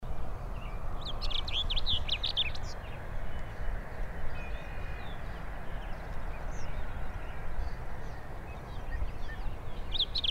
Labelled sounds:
Blue Grosbeak (Passerina caerulea)
- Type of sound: song
- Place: White Rocks/Dry Creek Trail Area, Boulder County, Colorado, United States
- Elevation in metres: 1500
- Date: 2015-05-31 07:28
- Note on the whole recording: Natural song from roaming bird in roadside depression full with grasses and weeds, probably same individual as in XC253386. Signal improves midway through the cut